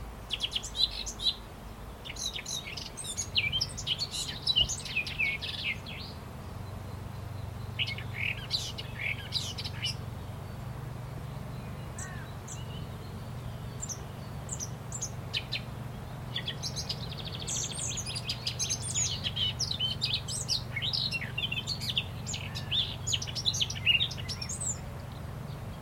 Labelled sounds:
Eurasian Blackcap (Sylvia atricapilla)